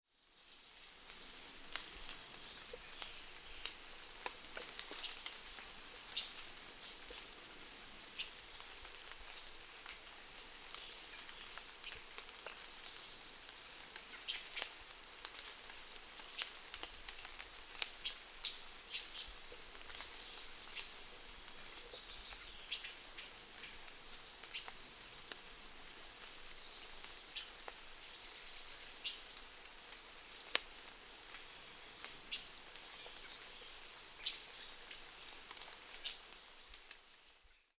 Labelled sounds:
White-browed Foliage-gleaner (Anabacerthia amaurotis)
- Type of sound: chamado
- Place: PE Intervales - Trilha do Lajeado, Brazil
- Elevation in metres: 950
- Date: 2019-05-29 09:25